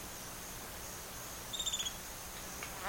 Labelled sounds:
White-booted Racket-tail (Ocreatus underwoodii)
- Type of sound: call
- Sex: female
- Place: Parque Regional Barbas-Bremen, Filandia, Quindio. Sector Barbas, Colombia
- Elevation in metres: 1800
- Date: 2009-06-24 11:21
- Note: Ref: PNR Barbas 005B. 1534. Bosque montano bajo. Vocalización Natural. Grabaciones realizadas junto con Pedro Jose Cardona Camacho